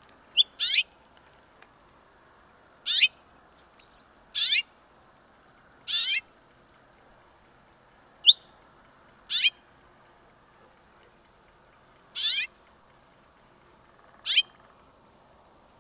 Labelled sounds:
House Finch (Haemorhous mexicanus)